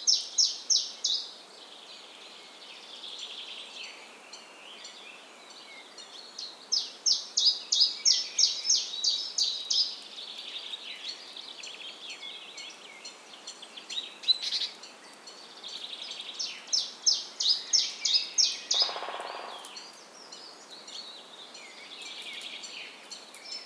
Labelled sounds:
Common Chiffchaff (Phylloscopus collybita)
- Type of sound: song